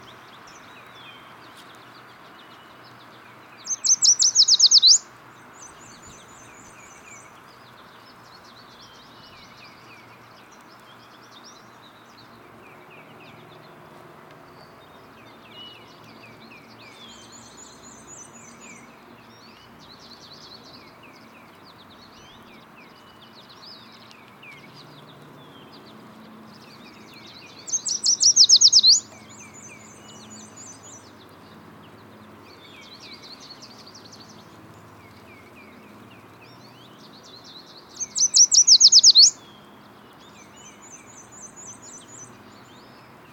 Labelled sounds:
American Yellow Warbler (Setophaga aestiva)
- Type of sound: song
- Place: Lancy Brook Wetlands Brookline / Mason, Hillsborough County, New Hampshire, United States
- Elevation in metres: 110
- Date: 2021-05-02 09:30